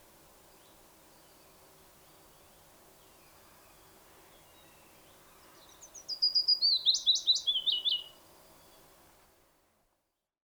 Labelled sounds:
Willow Warbler (Phylloscopus trochilus)
- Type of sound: song